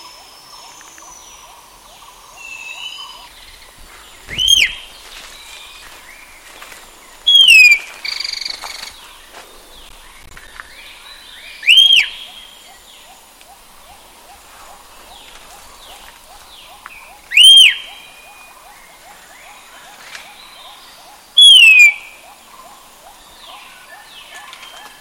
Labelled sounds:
Streaked Wren-Babbler (Gypsophila brevicaudata)